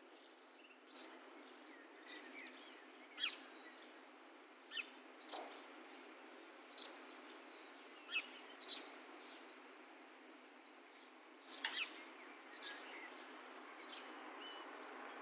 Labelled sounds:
House Sparrow (Passer domesticus)